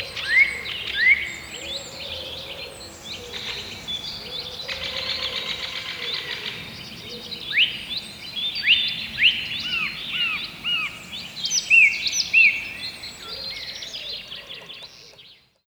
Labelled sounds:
Song Thrush (Turdus philomelos)
- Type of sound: song